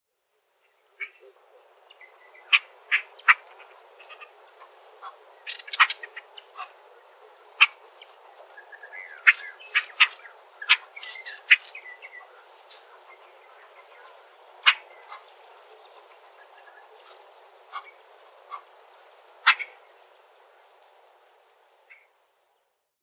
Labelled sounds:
Lesser Swamp Warbler (Acrocephalus gracilirostris)
- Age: adult
- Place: City of Matlosana (near Orkney), Northern Free State, Free State, South Africa
- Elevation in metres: 1300
- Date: 2021-07-27 15:00
- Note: Calling from reeds in mine slimes dam. Machinery noise from mine reduced